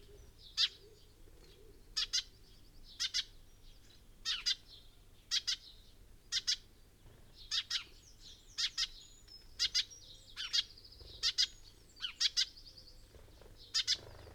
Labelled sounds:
Eurasian Tree Sparrow (Passer montanus)
- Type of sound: call